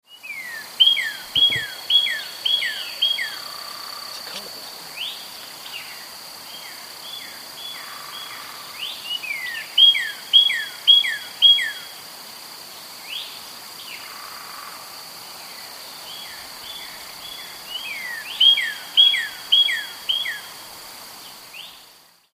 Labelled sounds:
Northern Cardinal (Cardinalis cardinalis)
- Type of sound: song
- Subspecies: cardinalis
- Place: Castleberry, Big Creek, Cumming, GA, United States
- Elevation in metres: 310
- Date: 2009-06-03 09:30